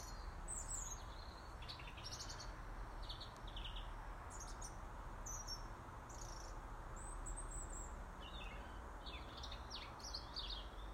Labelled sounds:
European Robin (Erithacus rubecula)